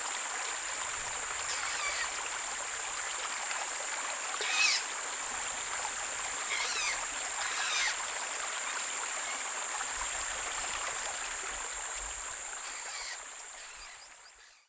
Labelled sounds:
Meves's Starling (Lamprotornis mevesii)
- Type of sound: call